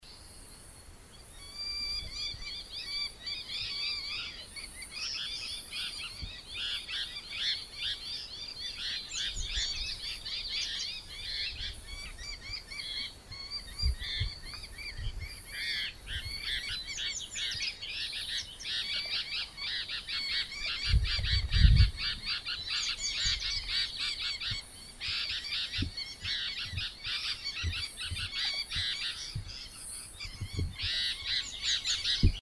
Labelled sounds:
Plain Laughingthrush (Pterorhinus davidi)
- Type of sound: call, song
- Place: Miaoqian Shan, Taiyuan Shi, Shanxi Sheng, China
- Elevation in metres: 1500
- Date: 2021-07-24 10:00